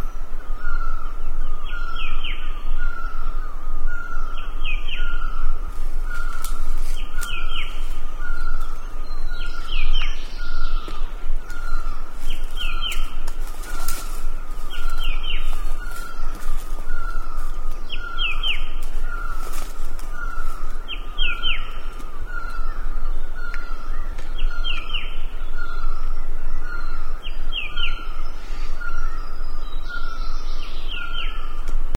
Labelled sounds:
Blyth's Shrike-babbler (Pteruthius aeralatus)
- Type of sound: song